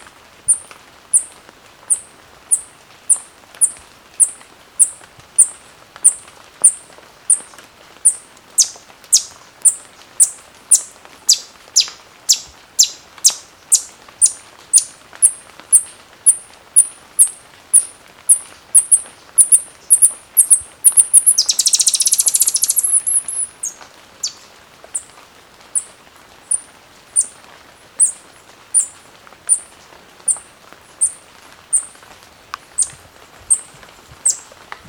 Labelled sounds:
Common Bush Tanager (Chlorospingus flavopectus)
- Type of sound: song